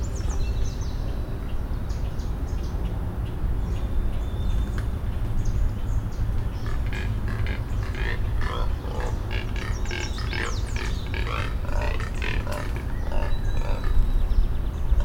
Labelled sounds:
Neotropic Cormorant (Nannopterum brasilianum)
- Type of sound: song